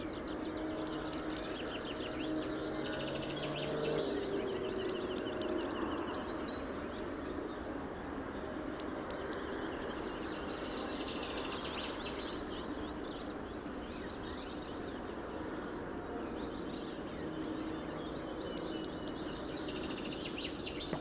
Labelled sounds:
Eurasian Blue Tit (Cyanistes caeruleus)
- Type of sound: song
- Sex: male
- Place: Wassenaar, Wassenaar, Zuid-Holland, Netherlands
- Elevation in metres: 10
- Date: 2020-05-22 06:42